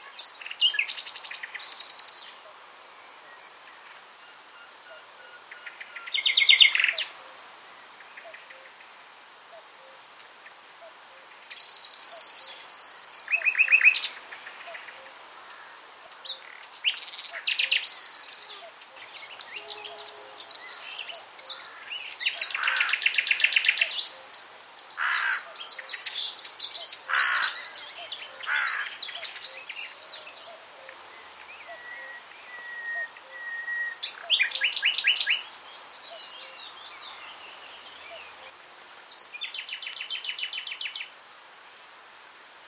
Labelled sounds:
Common Nightingale (Luscinia megarhynchos)
- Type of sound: song